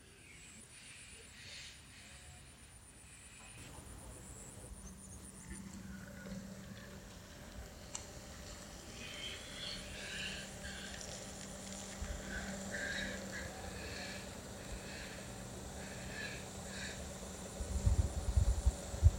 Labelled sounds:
Black Hornbill (Anthracoceros malayanus)
- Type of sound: call
- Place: Sibu, Bahagian Sibu, Sarawak, Malaysia
- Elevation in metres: 10
- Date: 2018-05-06 15:22